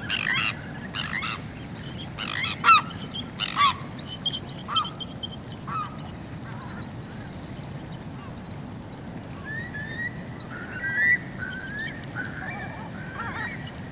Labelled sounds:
Sandwich Tern (Thalasseus sandvicensis)
- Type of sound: nocturnal flight call